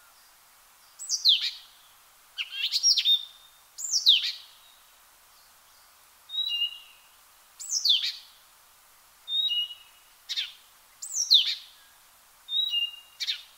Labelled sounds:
Blyth's Reed Warbler (Acrocephalus dumetorum)